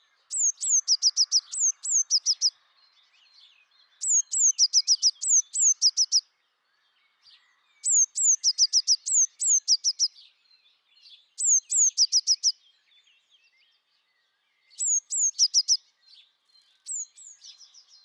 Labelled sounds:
Eurasian Blue Tit (Cyanistes caeruleus)
- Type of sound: song
- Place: Chassey, Côte-d'Or, Bourgogne-Franche-Comté, France
- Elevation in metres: 320
- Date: 2023-04-11 09:00